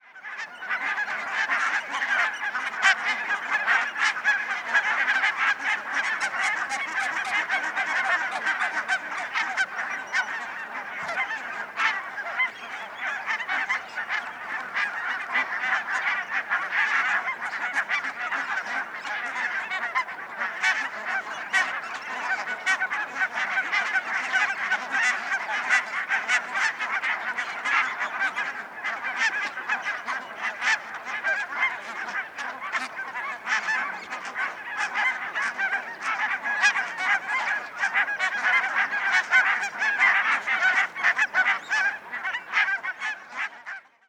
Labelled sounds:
Barnacle Goose (Branta leucopsis)
- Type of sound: call
- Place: Vartiokylänlahti, Helsinki, Uusimaa, Finland
- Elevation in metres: 0
- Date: 2021-08-31 08:15
- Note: Calls from a swimmimg flock